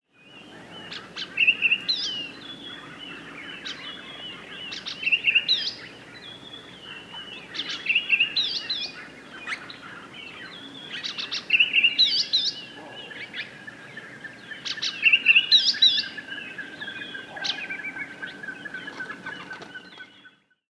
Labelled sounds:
White-throated Robin-Chat (Cossypha humeralis)
- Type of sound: song
- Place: Mogalakwena (near Melk River), Waterberg District Municipality, Limpopo, South Africa
- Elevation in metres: 1200
- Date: 2023-09-12 07:30